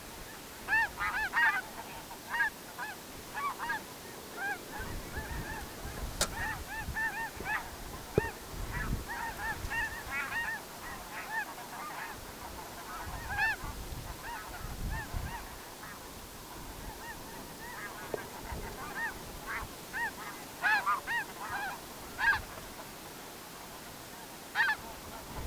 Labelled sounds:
Snow Goose (Anser caerulescens)